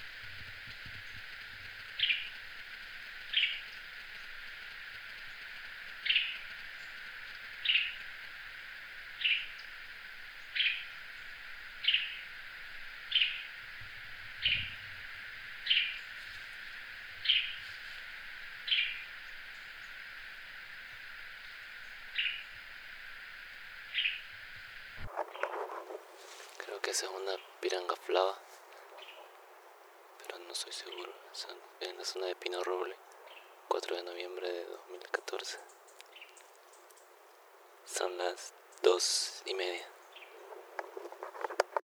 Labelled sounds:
Flame-colored Tanager (Piranga bidentata)
- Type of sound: call